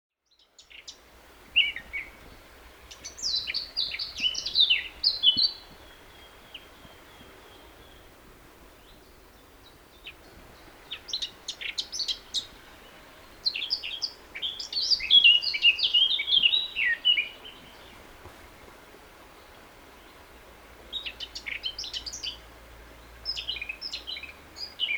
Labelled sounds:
Eurasian Blackcap (Sylvia atricapilla)
- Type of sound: song
- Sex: male
- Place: Rotlia Stange, County of Hedmark, Norway
- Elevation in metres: 150
- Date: 2015-05-18 13:10